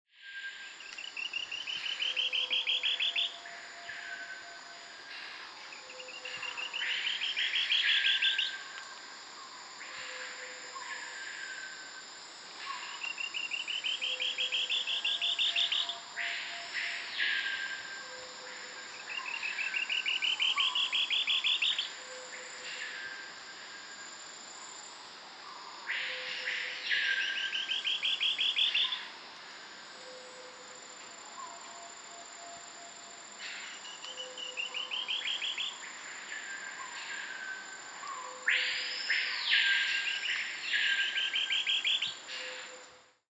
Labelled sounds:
Wedge-billed Woodcreeper (Glyphorynchus spirurus)
- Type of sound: song
- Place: Mozeskreek area, W Suriname, Suriname
- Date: 2010-03-14